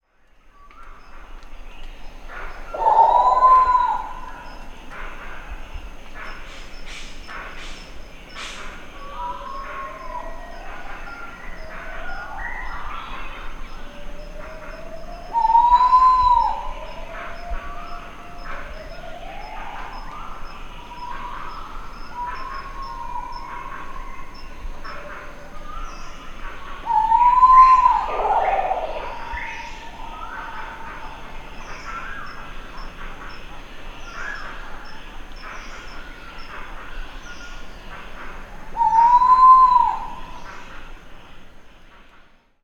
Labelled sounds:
Coral-billed Ground Cuckoo (Carpococcyx renauldi)
- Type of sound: song
- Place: Khao Yai, Thailand
- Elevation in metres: 500